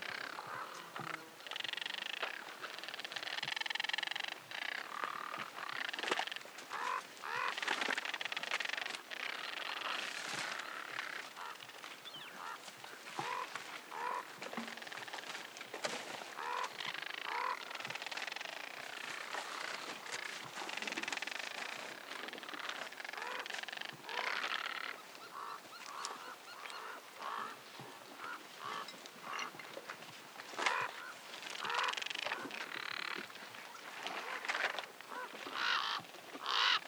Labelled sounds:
Northern Raven (Corvus corax)
- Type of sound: call